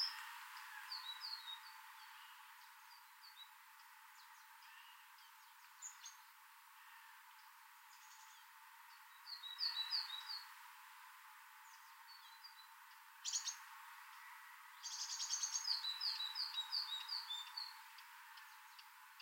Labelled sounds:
Common Kingfisher (Alcedo atthis)